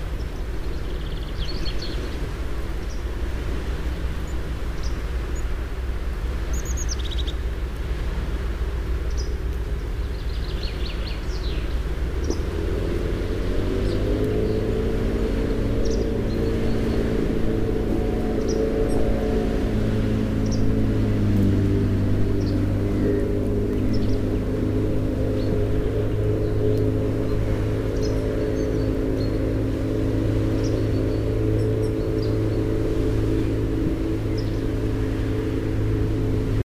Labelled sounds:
European Crested Tit (Lophophanes cristatus)